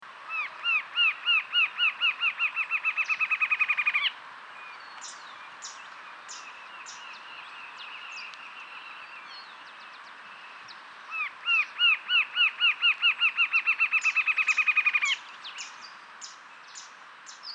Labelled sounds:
Rufous-capped Antshrike (Thamnophilus ruficapillus)
- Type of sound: song
- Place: Cuesta de Obispo road, Salta, Argentina
- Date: 2013-10-15 10:00